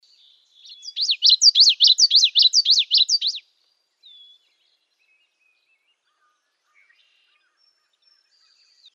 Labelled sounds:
Common Yellowthroat (Geothlypis trichas)
- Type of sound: song
- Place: Tyhee Lake Provincial Park, near Telkwa, British Columbia, Canada
- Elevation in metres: 500
- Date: 2014-06-22 05:17